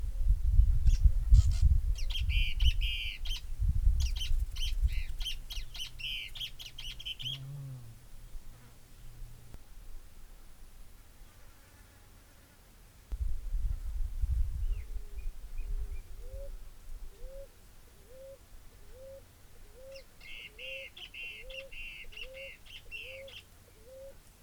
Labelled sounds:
Yellow-bellied Elaenia (Elaenia flavogaster)
- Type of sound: song
- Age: adult
- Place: Córrego Batalha, Paracatu, Minas Gerais, Brazil
- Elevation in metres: 950
- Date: 2023-09-28 13:23
- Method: in the hand